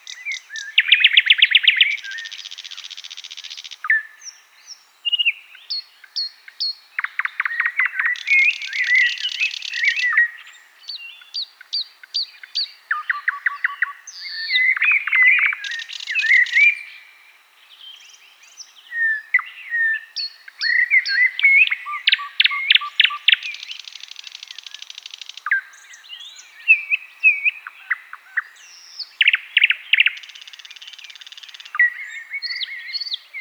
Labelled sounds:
Thrush Nightingale (Luscinia luscinia)
- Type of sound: song